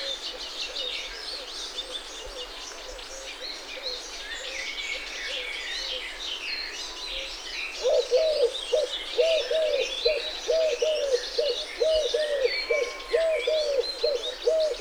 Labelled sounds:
Eurasian Collared Dove (Streptopelia decaocto)
- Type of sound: song